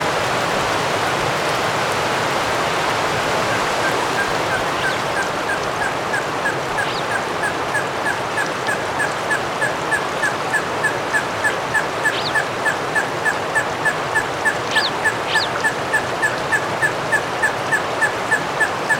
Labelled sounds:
Large-footed Tapaculo (Scytalopus macropus)
- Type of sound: song
- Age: adult
- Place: El Jardin, Peru
- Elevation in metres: 2900
- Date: 2022-07-02 08:00